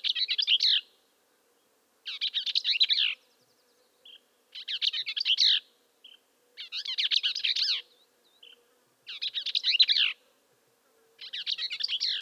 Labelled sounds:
Bell's Vireo (Vireo bellii)
- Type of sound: song